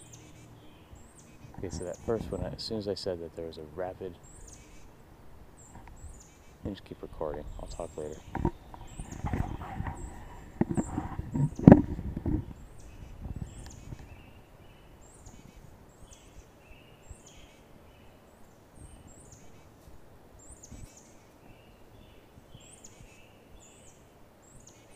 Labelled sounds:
Tufted Titmouse (Baeolophus bicolor)
- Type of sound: call